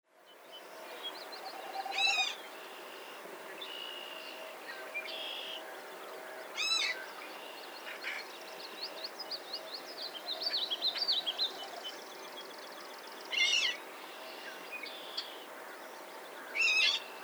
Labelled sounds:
Virginia Rail (Rallus limicola)
- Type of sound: call
- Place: Parc côtier Kiskotuk (Cacouna), Rivière-du-Loup, Québec, Canada
- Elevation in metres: 0
- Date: 2016-07-01 05:08
- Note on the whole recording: Habitat: marsh, field, shrubland